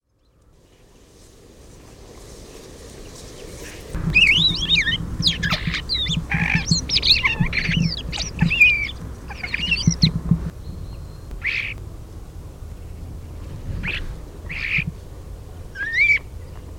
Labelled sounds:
Common Starling (Sturnus vulgaris)
- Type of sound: song
- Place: Corigliano Calabro, Provincia di Cosenza, Calabria, Italy
- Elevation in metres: 20
- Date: 2019-12-31 11:39